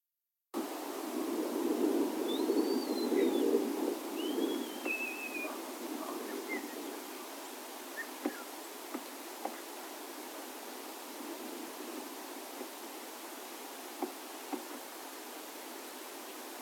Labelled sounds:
Common Starling (Sturnus vulgaris)